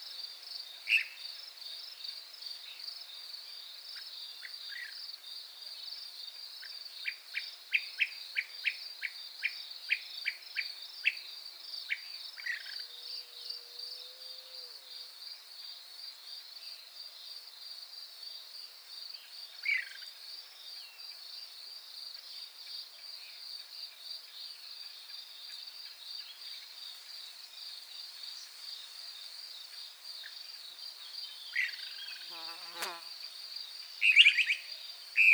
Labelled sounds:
Brown-crested Flycatcher (Myiarchus tyrannulus)